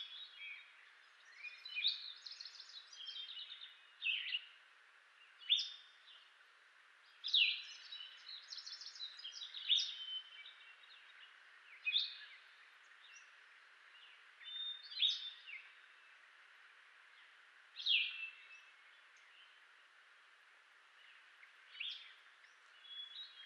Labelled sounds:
Plumbeous Vireo (Vireo plumbeus)
- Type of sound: song